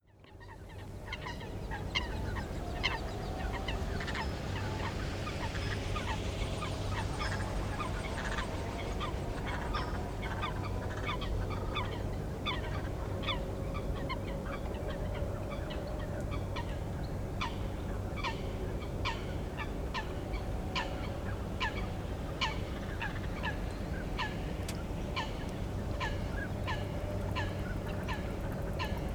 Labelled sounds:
Northern Pintail (Anas acuta)
- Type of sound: nocturnal flight call
- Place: Saint-Vigor-d'Ymonville, Seine-Maritime, Normandie, France
- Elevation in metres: 0
- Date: 2020-03-18 20:30
- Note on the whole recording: Recorded with homemade Stereo Ambient Sampling System